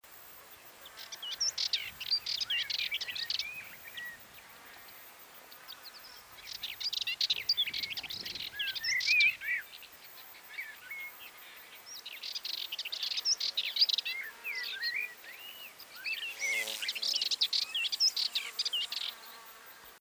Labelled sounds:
Sardinian Warbler (Curruca melanocephala)
- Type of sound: song
- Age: adult
- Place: Otok Pag, Smokvica and environment, Croatia
- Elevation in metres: 20
- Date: 2022-05-27 10:13